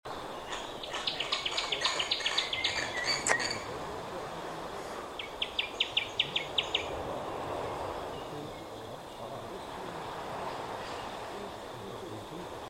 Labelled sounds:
Common Newtonia (Newtonia brunneicauda)
- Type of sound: call
- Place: Chez Aroll, Masoala NP, Madagascar
- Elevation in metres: 200
- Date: 2013-11-10 08:30